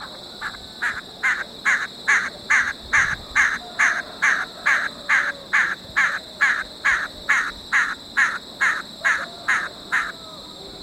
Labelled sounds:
Giant Snipe (Gallinago undulata)
- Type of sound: alarm call
- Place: Universidade Federal de Goiás, Goiânia., Brazil
- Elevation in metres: 750
- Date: 2016-05-08 04:30